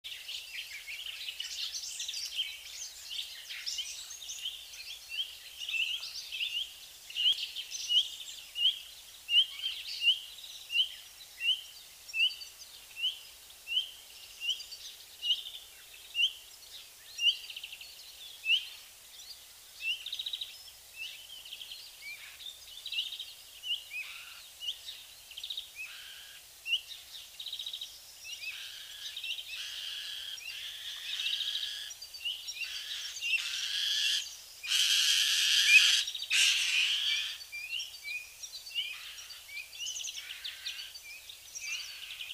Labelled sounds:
Black-winged Kite (Elanus caeruleus)
- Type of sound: call, flight call
- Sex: female, male
- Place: arroyo algarbe, hinojos, huelva, andalucía, Spain
- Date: 2016-02-29
- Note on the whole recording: Pareja en cortejo. Grabación obtenida por audiotrampeo en un bosquete de árboles hornamentales que se encuentra cerca de un olivar. Más allá hay un arroyo tupido de zarzas y con algunos álamos, además de un campo de cereales. Este bosquecillo hornamental pertenecía a un hotel rural que fracasó pero los árboles se han quedado allí